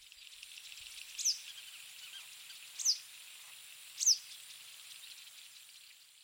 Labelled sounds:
Western Yellow Wagtail (Motacilla flava)
- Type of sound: call
- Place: Plaine du Sô, Abomey-Calavi, Benin
- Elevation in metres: 0
- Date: 2014-11-30 09:00
- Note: Probably flava - compare with XC204549 from same location, which is one of the southern ssp. (prob. cinereocapilla)